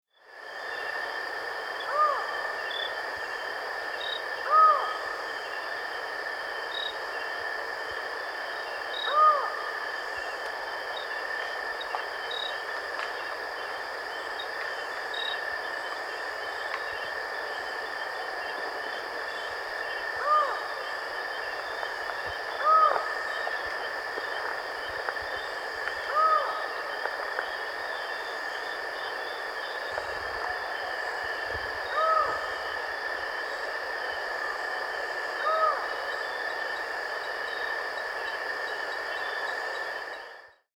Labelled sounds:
Collared Forest Falcon (Micrastur semitorquatus)